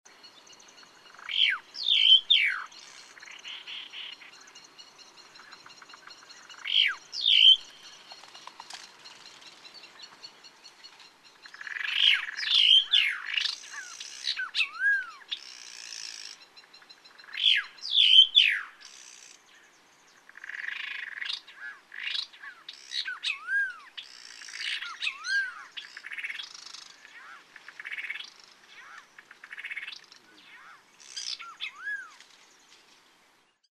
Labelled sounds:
Black-crowned Tchagra (Tchagra senegalus)
- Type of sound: call
- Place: Kombo South, West Coast Region, Gambia
- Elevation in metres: 10
- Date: 2018-06-27 08:00